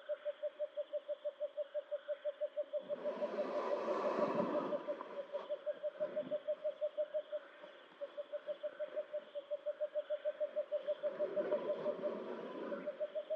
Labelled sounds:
Whiskered Screech Owl (Megascops trichopsis)
- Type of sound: song